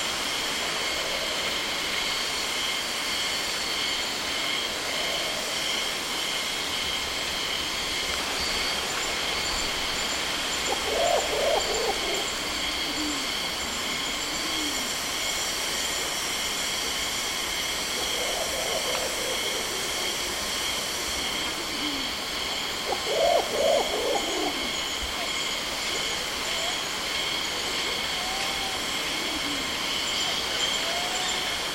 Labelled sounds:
Green Imperial Pigeon (Ducula aenea)
- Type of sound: song